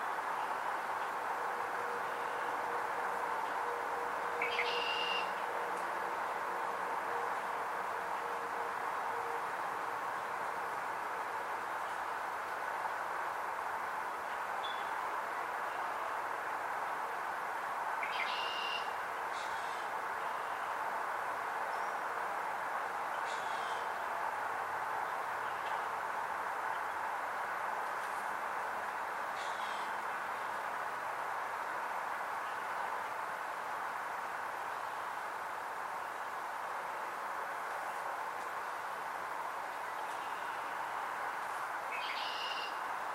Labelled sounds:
Red-winged Blackbird (Agelaius phoeniceus)